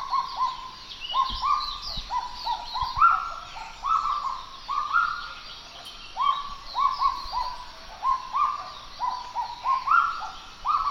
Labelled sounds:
Kagu (Rhynochetos jubatus)
- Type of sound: song